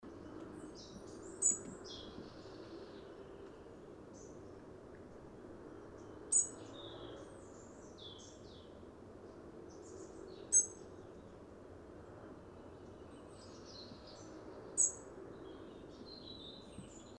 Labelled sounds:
European Robin (Erithacus rubecula)
- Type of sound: call
- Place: Plans de la Vinya nova, Collbató, Catalunya, Spain
- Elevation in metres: 440
- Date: 2017-10-07 10:30